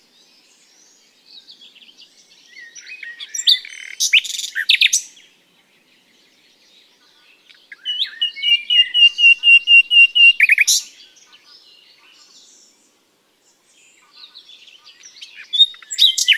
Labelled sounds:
Common Nightingale (Luscinia megarhynchos)
- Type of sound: song